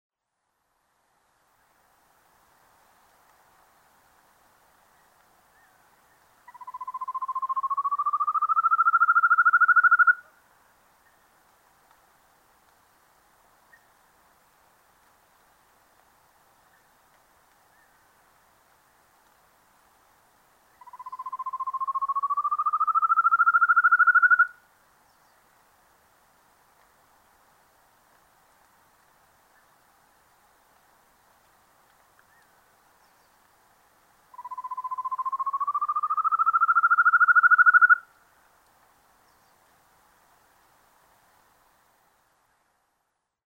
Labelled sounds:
Rufous-tailed Antthrush (Chamaeza ruficauda)
- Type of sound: song
- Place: Itatiaia NP, Tres Picos trail, RJ, Brazil
- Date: 2004-02-22